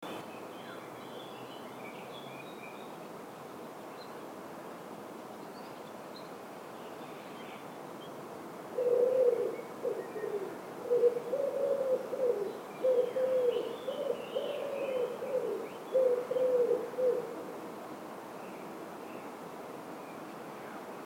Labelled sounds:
Common Wood Pigeon (Columba palumbus)
- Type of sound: song
- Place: Augsburg, Hugenotten Weg -7brusta.nihol, Germany
- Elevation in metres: 500
- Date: 2016-07-09 08:30